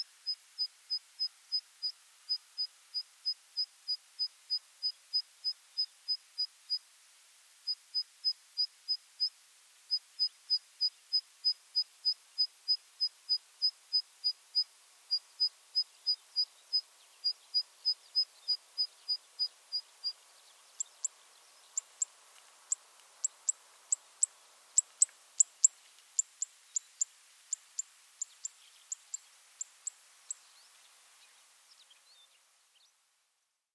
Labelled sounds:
Zitting Cisticola (Cisticola juncidis)
- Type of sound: song
- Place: Nanpu sea wall, Tangshan, Hebei, China
- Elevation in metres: 0
- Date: 2013-05-02 07:00
- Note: song flight